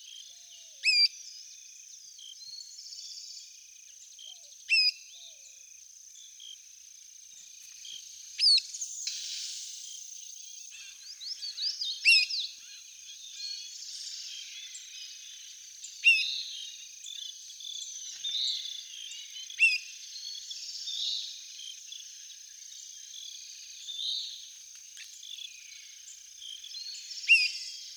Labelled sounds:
Nutting's Flycatcher (Myiarchus nuttingi)
- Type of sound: call
- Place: Santa Cecilia Jalieza, Santo Tomás Jalieza, Oaxaca, Mexico
- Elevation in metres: 1700
- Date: 2021-06-19 09:30